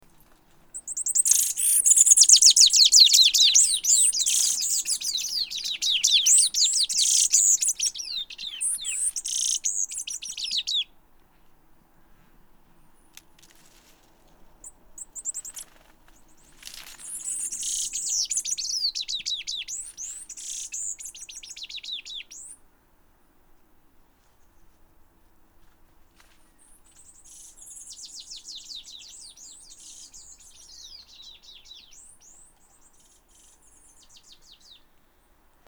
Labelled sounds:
Cuzco Brushfinch (Atlapetes canigenis)
- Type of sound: call
- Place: San Luis, Abra Malaga, Cusco dept., Peru
- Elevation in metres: 3000
- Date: 2011-03-24 10:00
- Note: in response to playback by a pair of birds on the edge of a large Chusquea bamboo stand